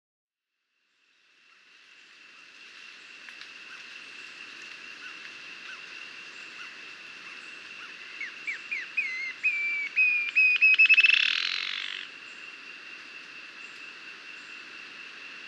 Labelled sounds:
Yellow-billed Jacamar (Galbula albirostris)
- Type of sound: call, song
- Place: Brownsberg, Brokopondo, Suriname
- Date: 2014-03-19 08:00